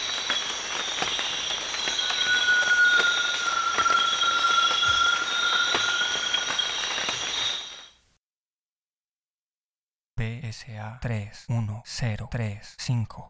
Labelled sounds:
Great Tinamou (Tinamus major)
- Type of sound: song
- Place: Reserva Biológica El Zafire, Leticia, Amazonas, Colombia
- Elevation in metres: 150
- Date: 2007-12-01